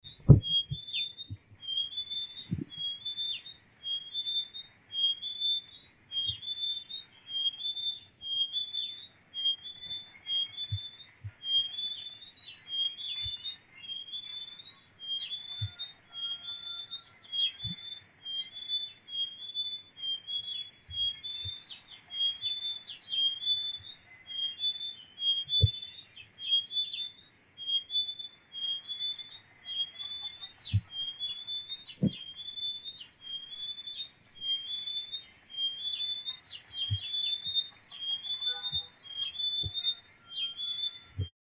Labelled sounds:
Large Niltava (Niltava grandis)
- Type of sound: song
- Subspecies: grandis
- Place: Rabdentse, West Sikkim, Sikkim, India
- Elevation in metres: 2000
- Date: 2017-04-24 07:30
- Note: Noticed a very large number of loudly calling Large Niltavas in that region during this time